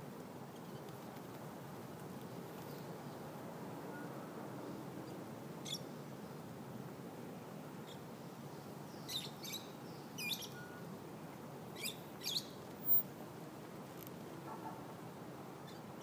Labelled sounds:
Rosy-faced Lovebird (Agapornis roseicollis)
- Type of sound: call